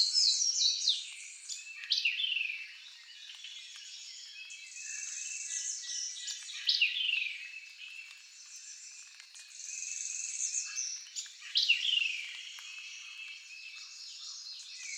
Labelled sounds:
White-eyed Vireo (Vireo griseus)
- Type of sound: dawn song